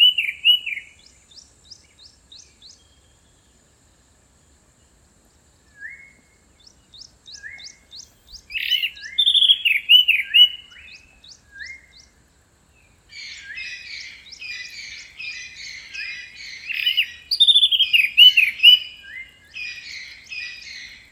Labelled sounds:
White-throated Robin-Chat (Cossypha humeralis)
- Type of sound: song
- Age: adult
- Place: Rust de Winter 4x4, Limpopo, South Africa
- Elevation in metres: 1000
- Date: 2020-10-14 09:20